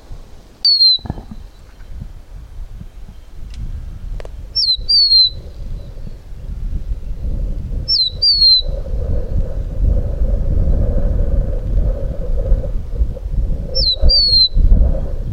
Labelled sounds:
Rufous-naped Lark (Mirafra africana)
- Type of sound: call